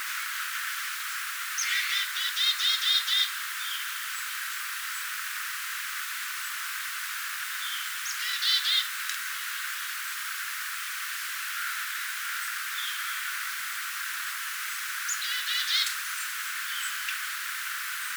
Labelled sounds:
Black-capped Chickadee (Poecile atricapillus)
- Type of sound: song